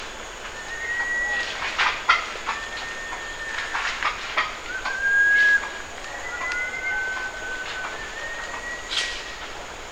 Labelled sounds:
Eastern Striolated Puffbird (Nystalus striolatus)
- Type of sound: duet
- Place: Rio Cristalino Jungle Lodge, Mato Grosso, Brazil
- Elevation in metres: 200
- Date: 2005-07-22 10:30
- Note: ID certainty 100%. (Archiv. tape 373 side A track 21 seq. C)